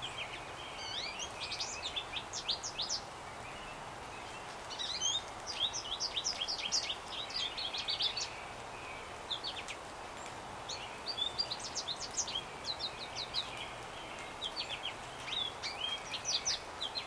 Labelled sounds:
American Goldfinch (Spinus tristis)
- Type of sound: song